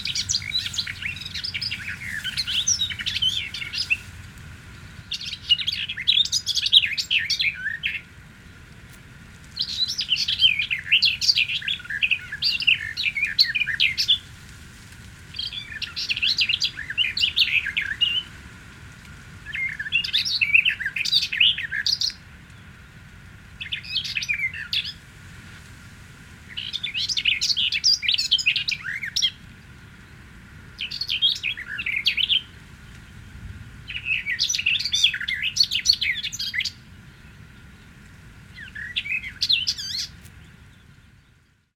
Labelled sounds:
Garden Warbler (Sylvia borin)
- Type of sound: song